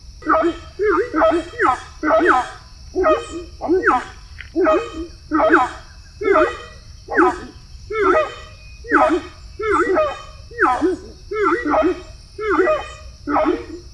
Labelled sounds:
Horned Screamer (Anhima cornuta)
- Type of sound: song
- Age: adult
- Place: Setor Samambaia, mata seca, perto da UFG-Agronomia, Goiânia-Goiás, Brazil
- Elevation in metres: 750
- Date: 2019-10-10 6:42